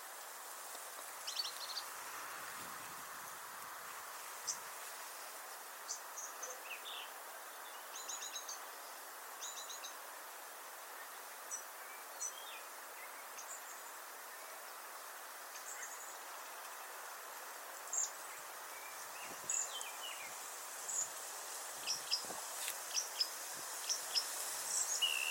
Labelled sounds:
Song Thrush (Turdus philomelos)
- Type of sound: song